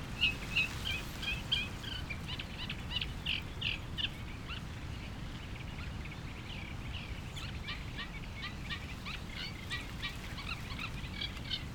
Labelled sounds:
Eurasian Reed Warbler (Acrocephalus scirpaceus)
- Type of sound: song